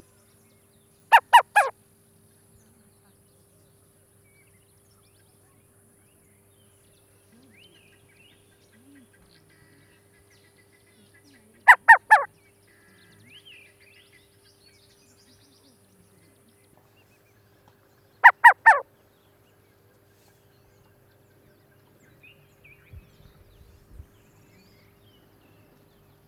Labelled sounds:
Madagascar Cuckoo (Cuculus rochii)
- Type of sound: song
- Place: Kranspoort Vakansiedorp, Nkangala District Municipality, Mpumalanga, South Africa
- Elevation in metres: 1200
- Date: 2022-10-30 09:00